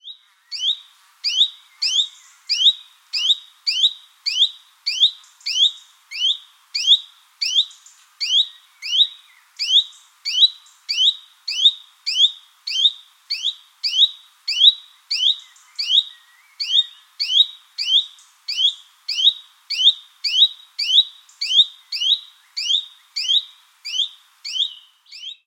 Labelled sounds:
Common Chiffchaff (Phylloscopus collybita)
- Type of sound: alarm call, call
- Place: Texel - Staatsbossen - de Tureluur, Netherlands
- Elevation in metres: 10
- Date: 2013-07-24 09:51
- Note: Adult perced on a branch of a pine tree, continuously calling even when I passed by at 2 m distance